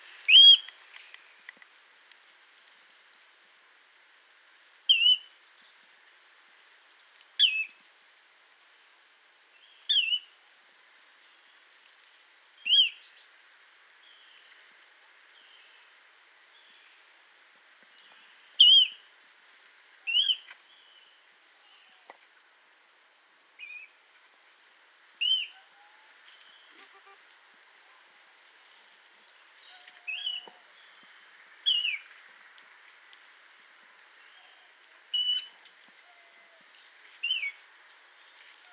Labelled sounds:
Water Rail (Rallus aquaticus)
- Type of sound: call
- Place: Armorique Natural Regional Park (near Ouessant), Finistère, Bretagne, France
- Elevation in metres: 30
- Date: 2018-10-29 09:00